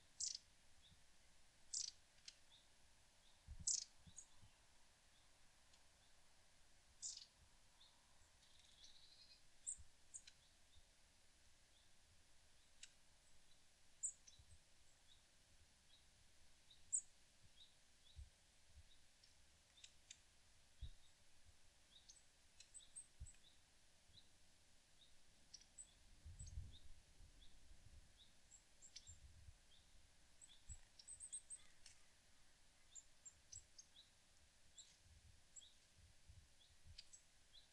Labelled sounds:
Long-tailed Tit (Aegithalos caudatus)
- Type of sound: call